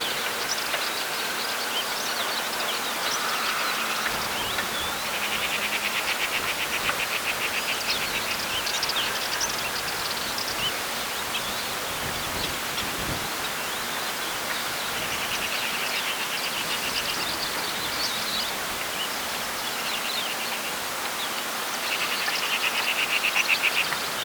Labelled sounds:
Eurasian Magpie (Pica pica)
- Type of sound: call
- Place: Cabanas de Tavira (near Cabanas), Tavira, Faro, Portugal
- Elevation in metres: 0
- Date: 2019-05-04 10:49
- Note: Zoom H1n BOYA BY-MM1